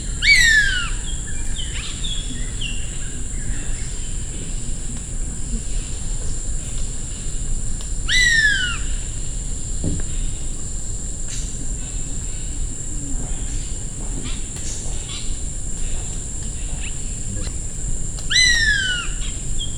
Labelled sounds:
Crane Hawk (Geranospiza caerulescens)
- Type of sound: call
- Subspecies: nigra
- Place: El Castaño, Mapastepec, Chiapas, Mexico
- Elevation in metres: 10
- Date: 2018-10-07 12:30